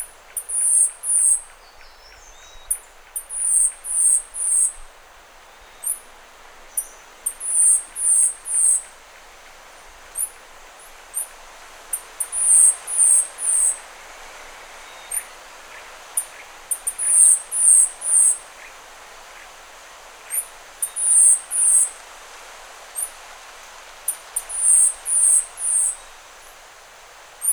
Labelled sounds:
Pectoral Sparrow (Arremon taciturnus)
- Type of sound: canto